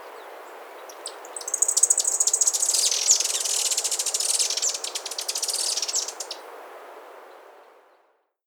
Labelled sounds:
Superciliaried Hemispingus (Thlypopsis superciliaris)
- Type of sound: song
- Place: Provincia de Napo, Ecuador
- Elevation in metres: 3400
- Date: 2017-09-19 11:00